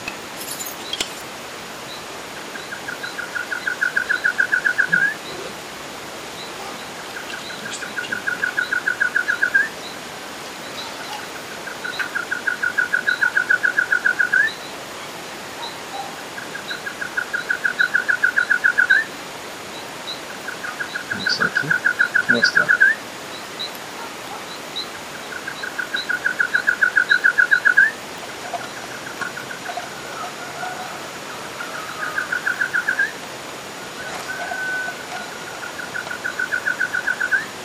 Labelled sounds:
Least Nighthawk (Chordeiles pusillus)
- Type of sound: song